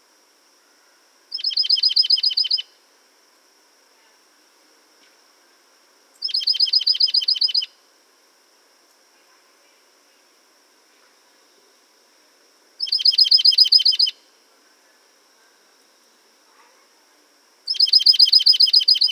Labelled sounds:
Dark-eyed Junco (Junco hyemalis)
- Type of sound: song